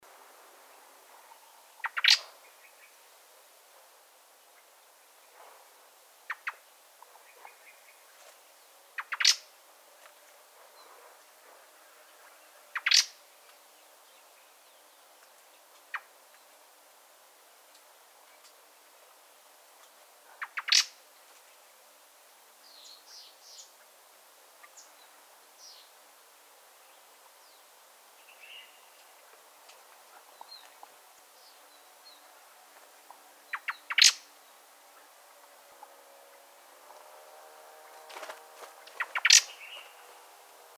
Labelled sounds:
Yemen Thrush (Turdus menachensis)
- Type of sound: call
- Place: Al Soudah Creek, السودة, Abha, Aseer Province, Saudi Arabia
- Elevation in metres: 2500
- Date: 2021-12-02 05:04